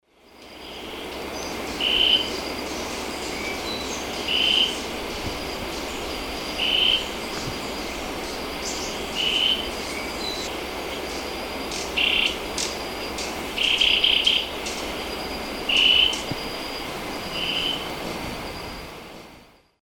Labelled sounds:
Bronze-green Euphonia (Euphonia mesochrysa)
- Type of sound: call
- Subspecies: mesochrysa
- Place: Napo: km 11.6 Narupa-Loreto road, Ecuador
- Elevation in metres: 1275